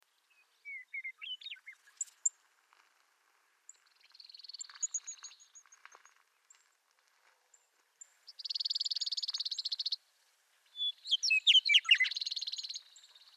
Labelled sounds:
Western Meadowlark (Sturnella neglecta)
- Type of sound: call, song
- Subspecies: neglecta
- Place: State Line Road, Hidalgo County, New Mexico, United States
- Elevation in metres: 1200
- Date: 2020-03-20 07:39